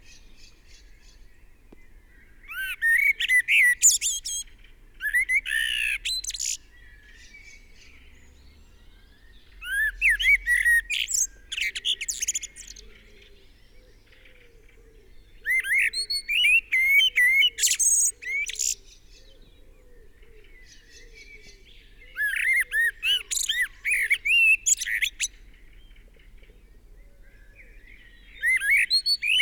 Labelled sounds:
Common Blackbird (Turdus merula)
- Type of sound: song
- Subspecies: merula
- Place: Ryedale District (near Helperthorpe), North Yorkshire, England, United Kingdom
- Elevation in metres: 80
- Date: 2020-03-31 05:57